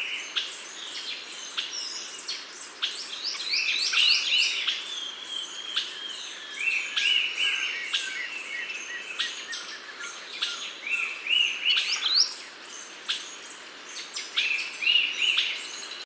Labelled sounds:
Rufous-tailed Attila (Attila phoenicurus)
- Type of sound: song